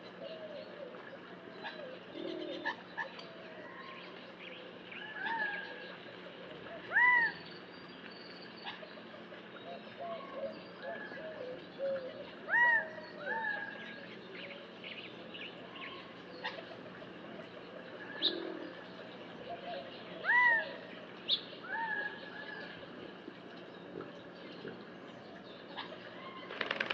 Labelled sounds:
Band-tailed Pigeon (Patagioenas fasciata)